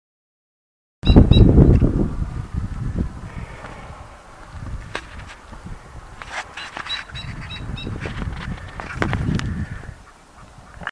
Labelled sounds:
Two-barred Crossbill (Loxia leucoptera)
- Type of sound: call
- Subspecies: bifasciata
- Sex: female
- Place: Norwick on Unst, United Kingdom
- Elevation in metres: 40
- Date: 2019-07-08 13:00